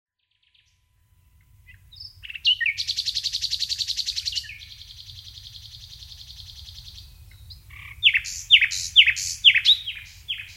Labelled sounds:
Common Nightingale (Luscinia megarhynchos)
- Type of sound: song
- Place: South Kesteven District (near Edenham), Lincolnshire, England, United Kingdom
- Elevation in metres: 60
- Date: 2009-05-10 04:00
- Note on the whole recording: Two males responding in song